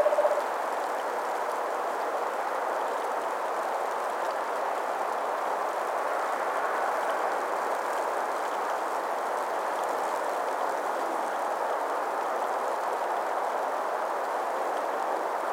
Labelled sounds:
Eastern Screech Owl (Megascops asio)
- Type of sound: call